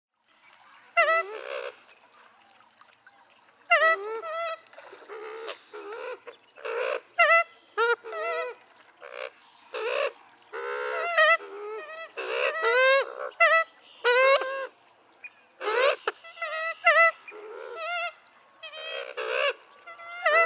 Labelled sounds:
American Coot (Fulica americana)
- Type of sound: call
- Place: Viera Wetlands, Florida, United States
- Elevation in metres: 10
- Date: 2013-12-23 08:06
- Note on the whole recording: a few calling among a dozen coots nearby spread out in marsh